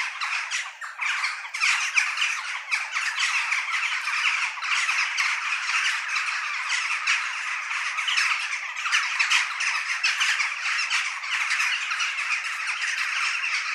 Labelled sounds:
Western Jackdaw (Coloeus monedula)
- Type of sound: call